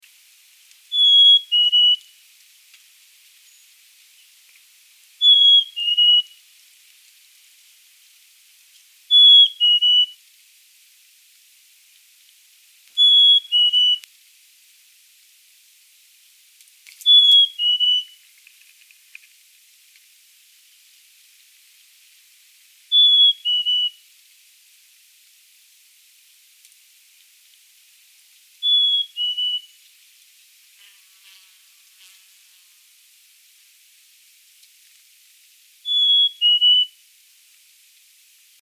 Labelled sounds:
Black-capped Chickadee (Poecile atricapillus)
- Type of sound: call
- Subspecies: garrinus
- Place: Black Canyon of the Gunnison River, Gunnison Co, CO, United States
- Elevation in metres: 2600
- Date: 2015-04-21 14:44